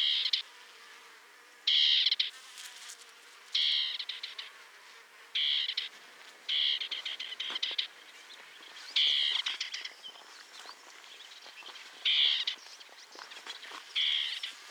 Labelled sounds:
Dartford Warbler (Curruca undata)